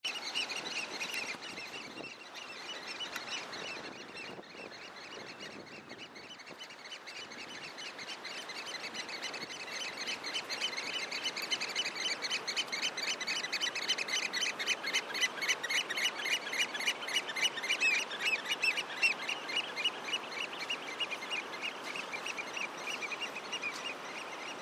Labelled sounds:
African Oystercatcher (Haematopus moquini)
- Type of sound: flight call
- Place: Port Elizabeth, Port Elizabeth, Eastern Cape, South Africa
- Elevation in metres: 10
- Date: 2016-01-30 09:30
- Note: Three birds seen calling in flight above the beach in mid summer